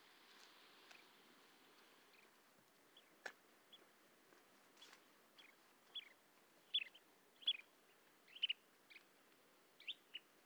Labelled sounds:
Kentish Plover (Charadrius alexandrinus)